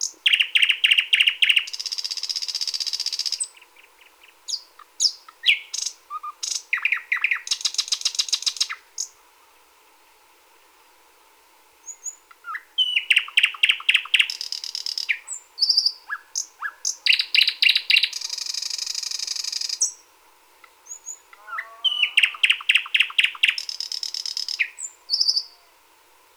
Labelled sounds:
Thrush Nightingale (Luscinia luscinia)